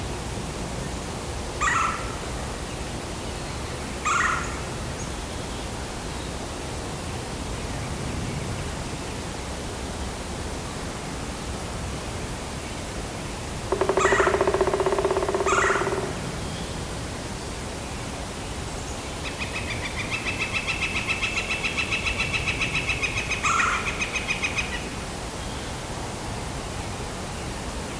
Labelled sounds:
Pileated Woodpecker (Dryocopus pileatus)
- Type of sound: drumming, song
- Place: McMaster Conservation Corridor (near Hamilton), Hamilton Division, Ontario, Canada
- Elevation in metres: 110
- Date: 2020-04-04 07:00